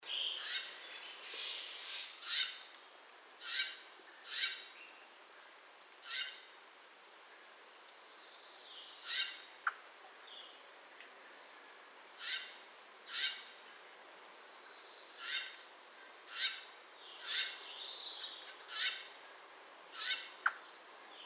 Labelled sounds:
Steller's Jay (Cyanocitta stelleri)
- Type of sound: call
- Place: Mesa de Arturo area, above Urique, Chihuahua, Mexico
- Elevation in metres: 2100
- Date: 2013-08-13 08:16